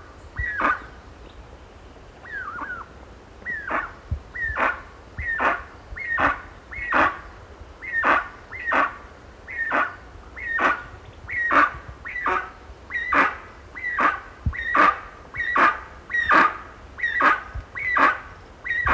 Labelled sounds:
Red-faced Guan (Penelope dabbenei)
- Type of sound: call